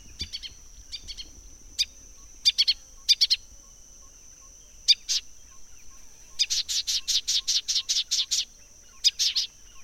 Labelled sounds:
Trilling Cisticola (Cisticola woosnami)
- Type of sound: alarm call, call
- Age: adult
- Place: Nyabushozi (near Village), Kiruhura, Western Region, Uganda
- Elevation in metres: 1300
- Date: 2005-11-17 09:30
- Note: No modification. Wooded savannah, along the road, but no exact coordinates. Possibly alarm calls at my presence